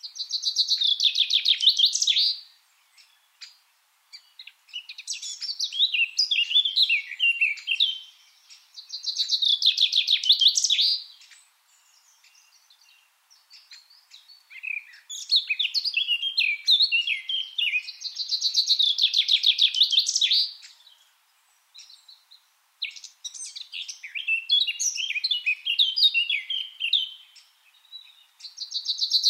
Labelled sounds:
Eurasian Blackcap (Sylvia atricapilla)
- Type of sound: song